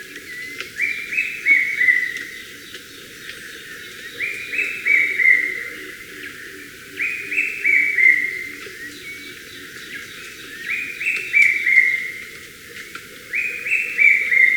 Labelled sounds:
Barred Long-tailed Cuckoo (Cercococcyx montanus)
- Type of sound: song